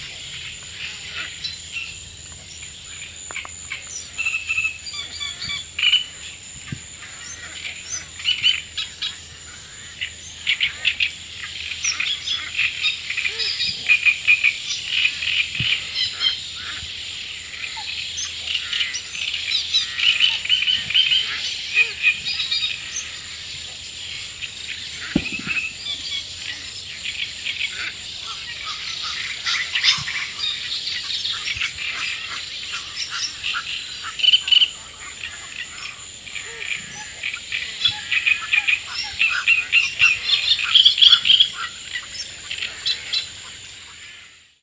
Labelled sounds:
Great Reed Warbler (Acrocephalus arundinaceus)
- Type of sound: song